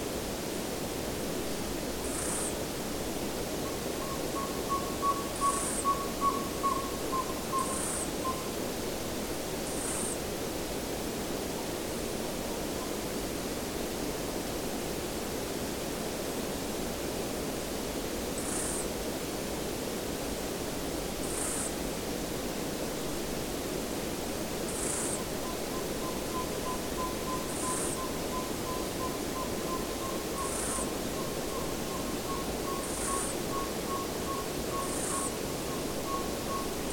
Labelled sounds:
Northern Saw-whet Owl (Aegolius acadicus)